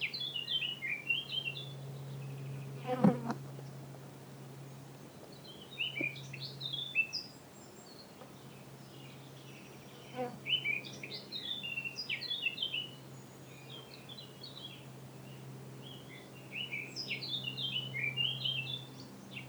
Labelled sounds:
Eurasian Blackcap (Sylvia atricapilla)
- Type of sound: song